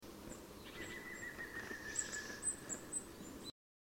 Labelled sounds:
European Green Woodpecker (Picus viridis)
- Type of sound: call
- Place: Saint-Albin-de-Vaulserre, Isère, Auvergne-Rhône-Alpes, France
- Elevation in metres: 320
- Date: 2019-01-01 08:30